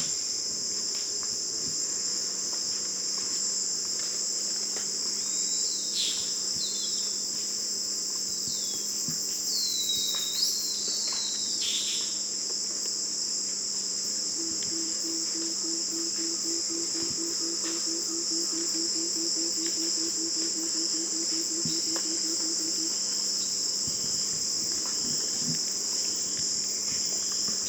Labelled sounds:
Black-girdled Barbet (Capito dayi)